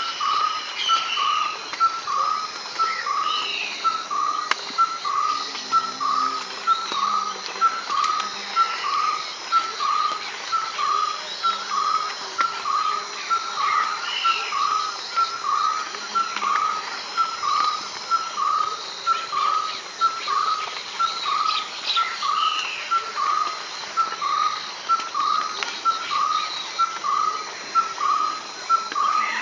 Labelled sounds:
Chestnut-headed Crake (Rufirallus castaneiceps)
- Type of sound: song